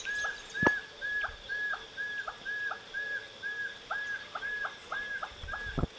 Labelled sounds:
Pearl-spotted Owlet (Glaucidium perlatum)
- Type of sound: masl approx song
- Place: Samburu National Reserve, Kenya
- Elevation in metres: 900
- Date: 2023-04-06 16:00